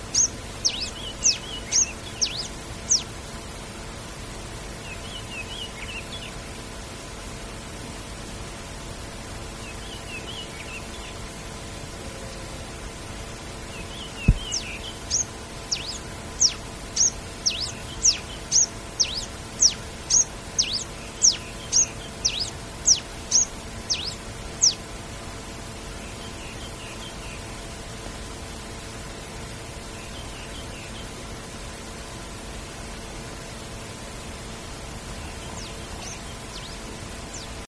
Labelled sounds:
Rusty-browed Warbling Finch (Microspingus erythrophrys)
- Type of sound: dawn song